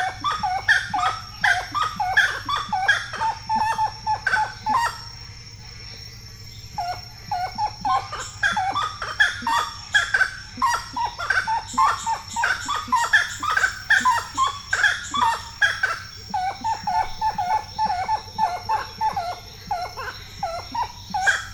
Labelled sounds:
Grey-cowled Wood Rail (Aramides cajaneus)
- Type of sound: song